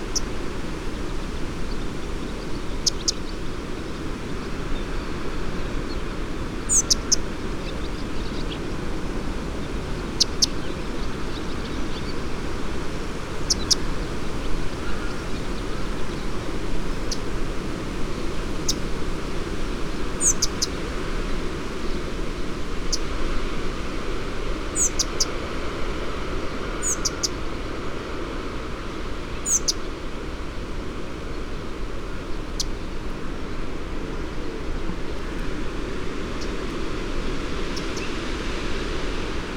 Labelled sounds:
Spotted Flycatcher (Muscicapa striata)
- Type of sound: call